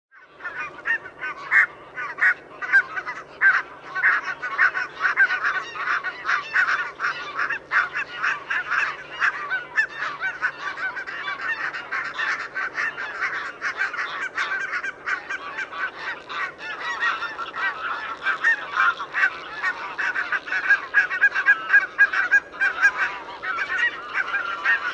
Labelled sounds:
Barnacle Goose (Branta leucopsis)
- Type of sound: call
- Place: Doelpolder, Doel, Oost-Vlaanderen, Belgium
- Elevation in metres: 0
- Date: 2019-12-29 10:30
- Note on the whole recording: Calls from a large group in a meadow